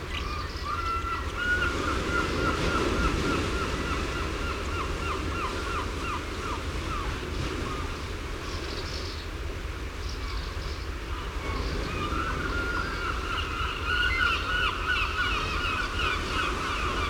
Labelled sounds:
Common House Martin (Delichon urbicum)